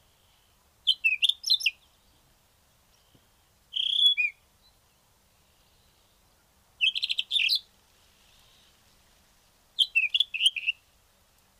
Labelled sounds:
Rufous-tailed Scrub Robin (Cercotrichas galactotes)
- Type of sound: song